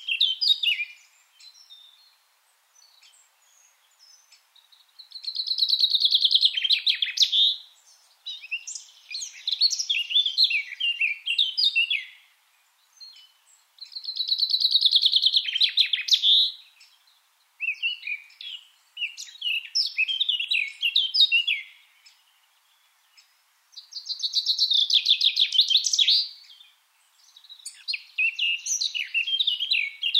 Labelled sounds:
Eurasian Blackcap (Sylvia atricapilla)
- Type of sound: song